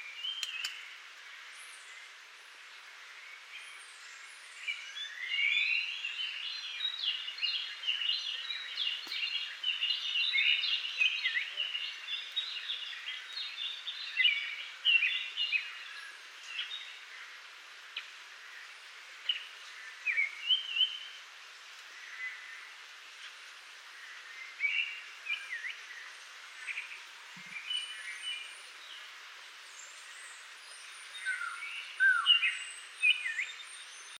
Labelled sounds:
Collared Trogon (Trogon collaris)
- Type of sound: song